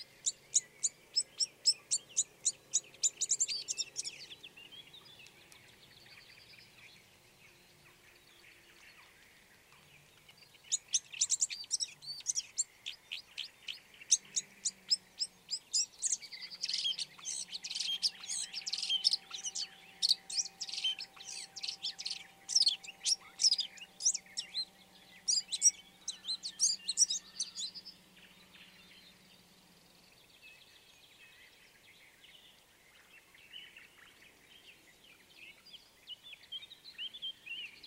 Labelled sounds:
Red-backed Shrike (Lanius collurio)